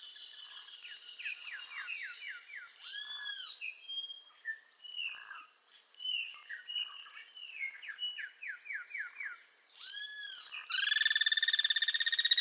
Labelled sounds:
Guira Cuckoo (Guira guira)